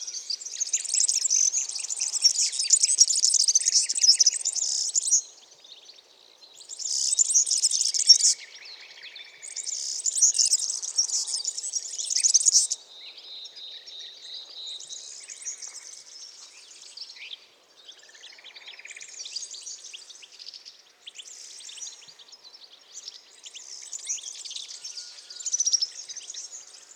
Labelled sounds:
European Serin (Serinus serinus)
- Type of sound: song
- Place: Leucate, Aude, Languedoc-Roussillon, France
- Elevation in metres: 40
- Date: 2021-05-10 07:00